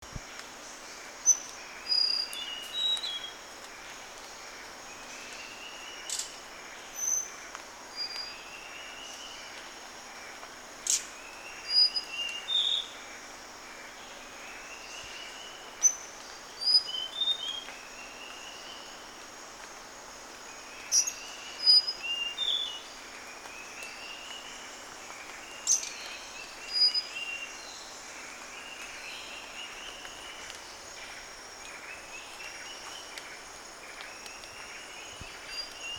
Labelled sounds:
Grey-chested Jungle Flycatcher (Cyornis umbratilis)
- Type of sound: song
- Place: Borneo Rainforest Lodge, Danum Valley, Sabah, Borneo, Malaysia
- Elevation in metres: 130
- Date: 2010-03-25 11:30